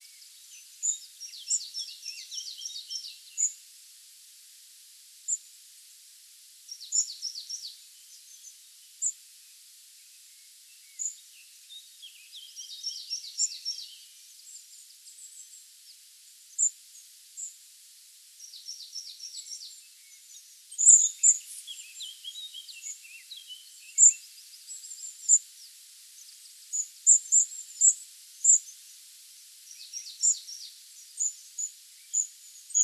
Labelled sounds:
Eurasian Wren (Troglodytes troglodytes)
- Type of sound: begging call
- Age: juvenile
- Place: Siebentischwald, Augsburg, Bavarian Swabia, Bavaria, Germany
- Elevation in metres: 500
- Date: 2014-06-28 10:30
- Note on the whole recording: in mixed forest, 20 m nearby a little creek - sound was trapped ...this ID belongs to XC188293,XC188294,XC188295,XC188296,XC188297,XC188298